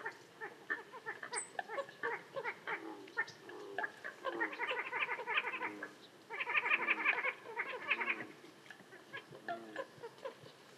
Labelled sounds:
Pied-billed Grebe (Podilymbus podiceps)